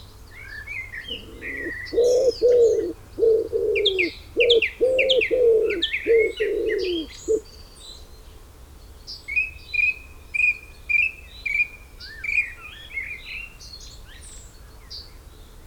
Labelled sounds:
Common Wood Pigeon (Columba palumbus)
- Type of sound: call, song
- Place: Ryedale District (near West Lutton), North Yorkshire, England, United Kingdom
- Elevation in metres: 100
- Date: 2017-04-03 07:32